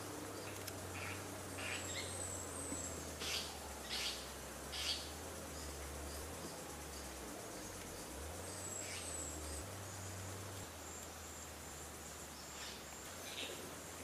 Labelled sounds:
Masked Tityra (Tityra semifasciata)
- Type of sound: song
- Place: Fazenda São Miguel, Itajá, Goiás, Brazil
- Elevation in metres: 550
- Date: 2024-01-18 10:54